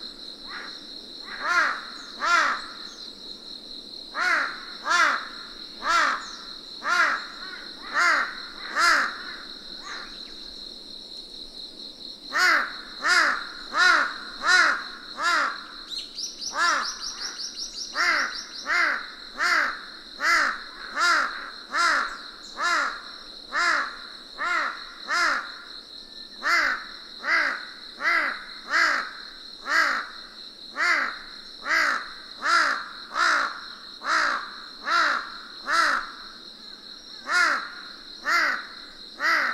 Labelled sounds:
Large-billed Crow (Corvus macrorhynchos)
- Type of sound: call